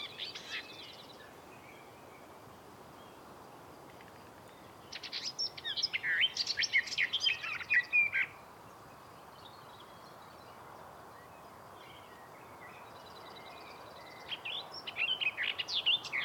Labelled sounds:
Garden Warbler (Sylvia borin)
- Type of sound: song